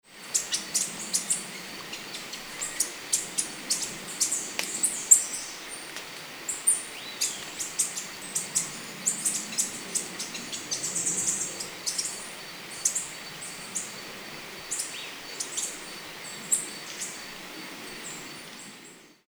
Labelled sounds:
Red-necked Tanager (Tangara cyanocephala)
- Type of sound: canto
- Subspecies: cyanocephala
- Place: RPPN Serra Bonita, Camacan-BA, Bahia, Brazil
- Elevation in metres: 900
- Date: 2017-06-24 11:00